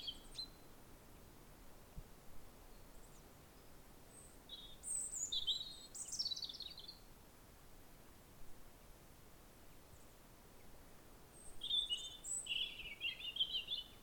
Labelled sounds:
European Robin (Erithacus rubecula)
- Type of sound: song